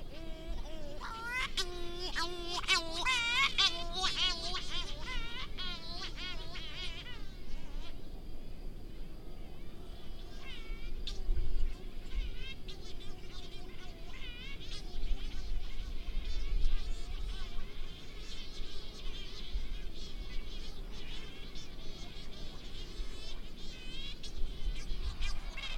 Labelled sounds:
Cory's Shearwater (Calonectris borealis)
- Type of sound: flight call